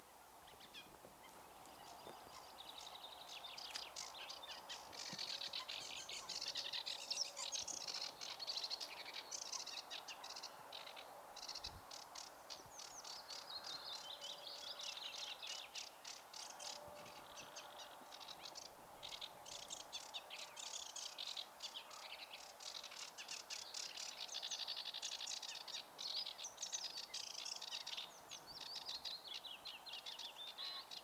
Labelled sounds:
Sedge Warbler (Acrocephalus schoenobaenus)
- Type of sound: song
- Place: Port-le-Grand, Somme, Hauts-de-France, France
- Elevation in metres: 10
- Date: 2021-04-12 09:00